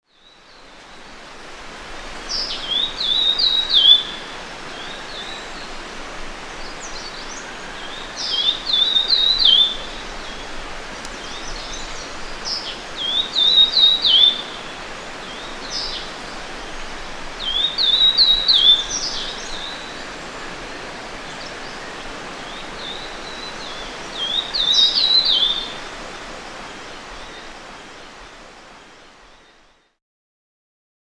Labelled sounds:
Bar-throated Minla (Actinodura strigula)
- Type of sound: song
- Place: Mount Fansipan, Vietnam
- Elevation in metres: 2300